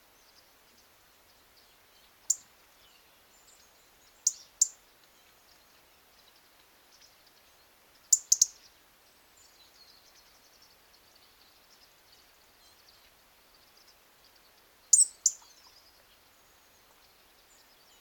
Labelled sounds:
European Robin (Erithacus rubecula)
- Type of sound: call